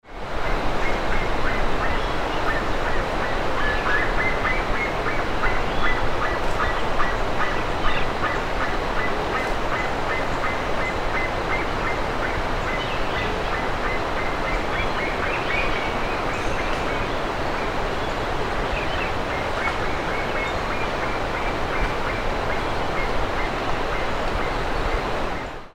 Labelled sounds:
Cauca Guan (Penelope perspicax)
- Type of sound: Call
- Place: Santuario Otun-Quimbaya, Pereira, Tolima, Colombia
- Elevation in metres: 2100
- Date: 2010-02-02 8:40
- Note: Bad river noise